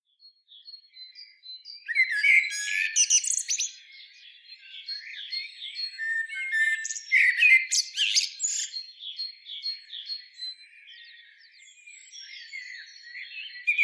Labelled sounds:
Common Blackbird (Turdus merula)
- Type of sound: song
- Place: Essen-Werden, Ruhrgebiet, Nordrhein-Westfalen, Germany
- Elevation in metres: 110
- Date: 2017-03-25 05:36